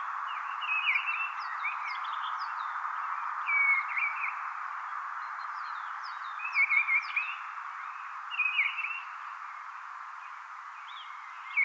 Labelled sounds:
Mistle Thrush (Turdus viscivorus)